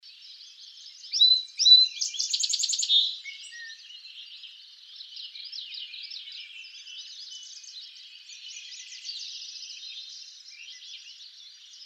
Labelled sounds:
Song Sparrow (Melospiza melodia)
- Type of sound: song
- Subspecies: inexspectata
- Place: Meziadin Lake Provincial Park, British Columbia, Canada
- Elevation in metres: 260
- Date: 2014-06-25 04:35